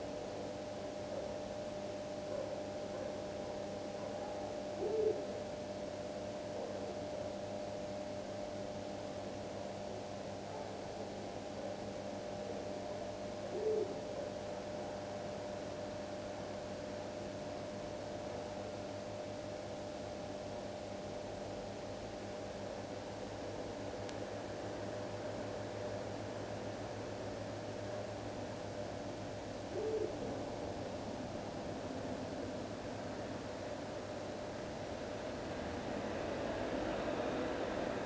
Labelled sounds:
Eurasian Eagle-Owl (Bubo bubo)
- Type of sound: nocturnal flight call